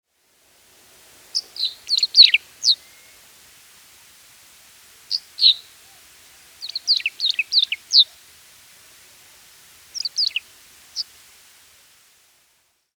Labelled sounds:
Brown-chested Martin (Progne tapera)
- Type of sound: flight song
- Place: Queimados, Rio de Janeiro, Brazil
- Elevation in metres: 60
- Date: 2020-08-18 08:27